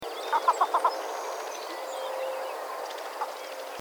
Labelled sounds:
Sharp-tailed Grouse (Tympanuchus phasianellus)
- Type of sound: call
- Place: Kidder County, North Dakota, United States
- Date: 2007-06-15 10:30
- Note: calls from a flushed bird as it was flying away